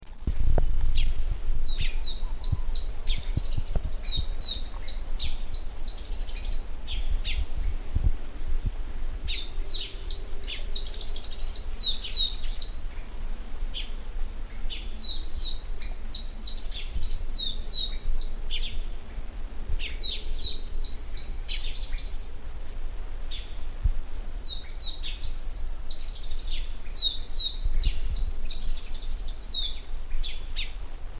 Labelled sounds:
Choco Brushfinch (Atlapetes crassus)
- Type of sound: song
- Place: Mindo, Pichincha, Ecuador
- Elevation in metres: 1350
- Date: 2005-11-25 7:00